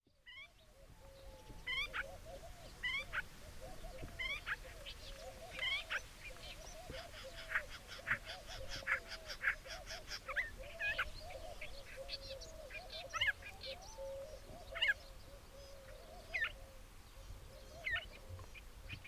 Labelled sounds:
Basra Reed Warbler (Acrocephalus griseldis)
- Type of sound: song
- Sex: male
- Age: adult
- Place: Bab al Shams - desert lake, United Arab Emirates
- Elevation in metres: 60
- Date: 2020-05-29 11:30
- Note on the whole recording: Singing male low in small reedbed; invisible when singing but in small dense stand very close to water. This species is an extremely rare migrant through the UAE and this is the first one recorded singing. High pass filter (400Hz/6db) applied to reduce wind hum. Same individual as featured in XC563141, XC563143, XC563145